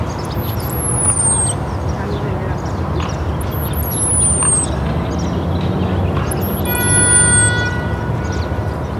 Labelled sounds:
Bronzed Cowbird (Molothrus aeneus)
- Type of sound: call
- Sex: male
- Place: Universidad Michoacana university campus, Morelia, Mexico
- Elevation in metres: 1900
- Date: 2012-04-30 12:30
- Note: Urban park. Perched in a lamp post